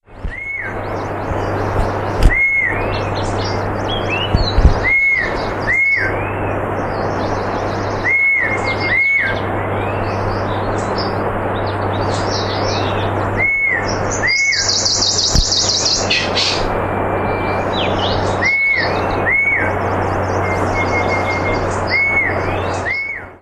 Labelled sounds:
Barred Laughingthrush (Ianthocincla lunulata)
- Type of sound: song
- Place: Wuyipeng Research Station, Wolong, Sichuan, China
- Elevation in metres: 2800
- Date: 2011-06-08 07:30
- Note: 1 calling in foreground, and another bird in the background